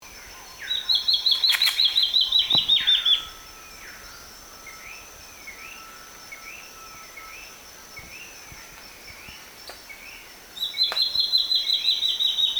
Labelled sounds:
Black-faced Antbird (Myrmoborus myotherinus)
- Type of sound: song
- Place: Serra Novo, Cristalino Jungle Lodge, Mato Grosso, Brazil
- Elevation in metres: 340
- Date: 2018-08-14 06:30
- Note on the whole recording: about 20ft away on edge of tropical deciduous forest